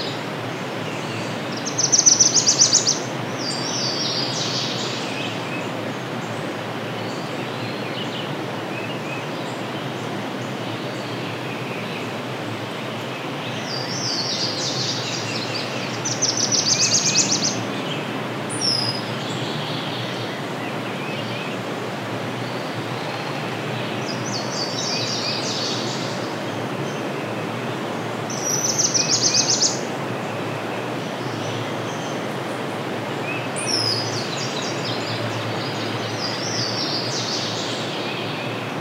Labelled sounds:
Wilson's Warbler (Cardellina pusilla)
- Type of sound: song